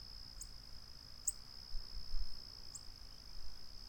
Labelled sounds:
White-tailed Goldenthroat (Polytmus guainumbi)
- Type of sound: flight call
- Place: Botucatu, São Paulo, Brazil
- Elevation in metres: 850
- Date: 2019-03-11 09:00